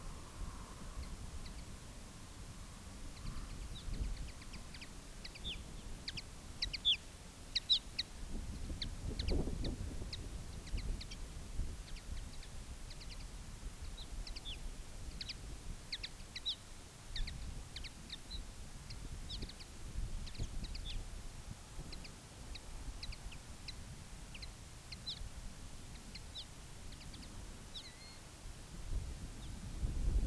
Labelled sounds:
Common Linnet (Linaria cannabina)
- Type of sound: call
- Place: Vogelbeobachtung Münsingen (near Gutsbezirk Münsingen), Tübingen, Baden-Württemberg, Germany
- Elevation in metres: 800
- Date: 2012-11-24 08:35